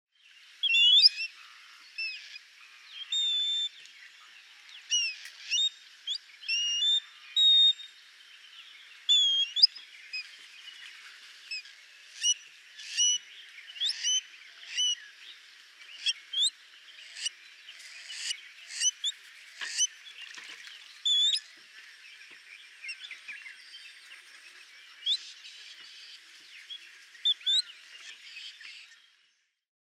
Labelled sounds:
Great Stone-curlew (Esacus recurvirostris)